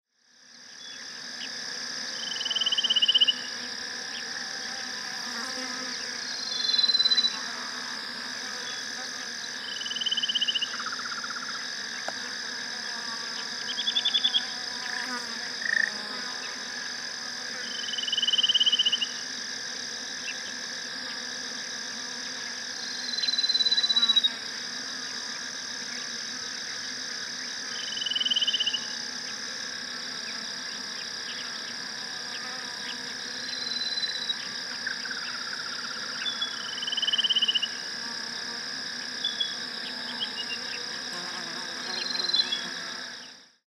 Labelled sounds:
Rufous Songlark (Cincloramphus mathewsi)
- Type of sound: song
- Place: Nombinnie Nature Reserve, New South Wales, Australia
- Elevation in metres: 160
- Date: 2021-10-06 18:30